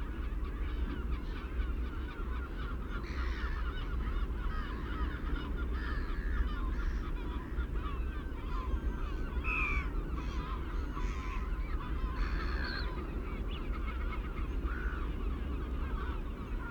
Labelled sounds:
Black-headed Gull (Chroicocephalus ridibundus)